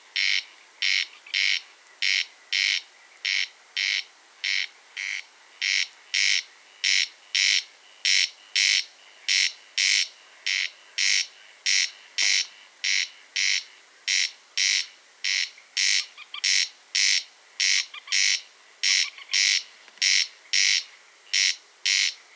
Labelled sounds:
Corn Crake (Crex crex)
- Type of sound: song
- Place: Tiercé, Maine-et-Loire, Pays de la Loire, France
- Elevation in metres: 20
- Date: 2019-05-25 02:00